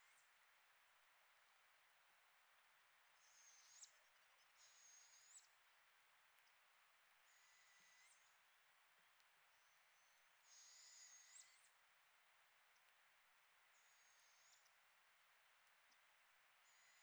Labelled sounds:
Northern Hawk-Owl (Surnia ulula)
- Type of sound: begging call, call
- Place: Vestre Jakobselv, Vadsø, Troms og Finnmark, Norway
- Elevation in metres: 30
- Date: 2022-06-23 14:00